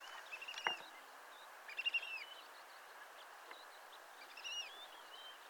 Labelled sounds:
American Oystercatcher (Haematopus palliatus)
- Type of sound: call
- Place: Unión Hidalgo, Juchitán de Zaragoza, Oaxaca, Mexico
- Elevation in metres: 10
- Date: 2021-02-18 06:30